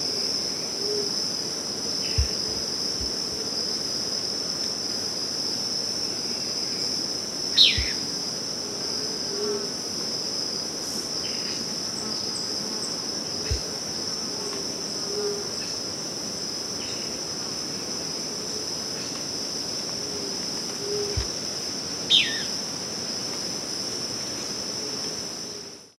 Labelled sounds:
Greenish Elaenia (Myiopagis viridicata)
- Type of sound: call